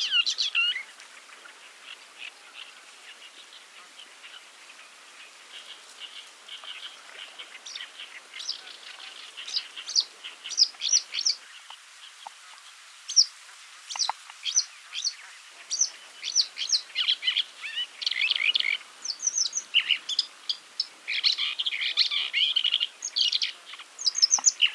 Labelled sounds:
Paddyfield Warbler (Acrocephalus agricola)
- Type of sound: song